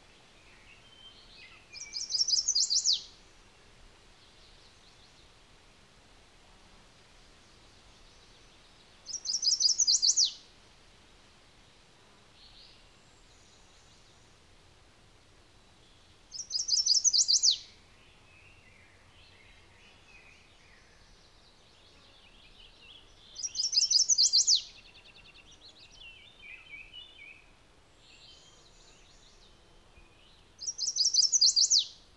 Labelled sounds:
Chestnut-sided Warbler (Setophaga pensylvanica)
- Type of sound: song